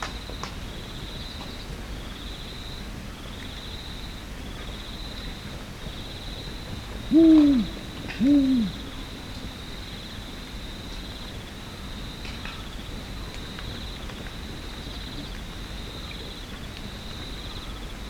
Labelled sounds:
Spotted Eagle-Owl (Bubo africanus)
- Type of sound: song